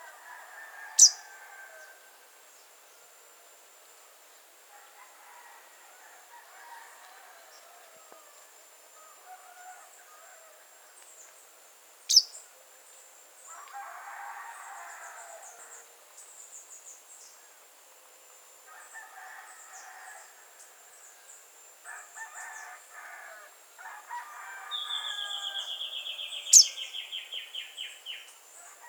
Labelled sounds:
Chestnut-capped Warbler (Basileuterus delattrii)
- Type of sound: call
- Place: Mana Dulce, Cundinamarca, Colombia
- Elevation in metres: 380
- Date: 2020-05-31 16:00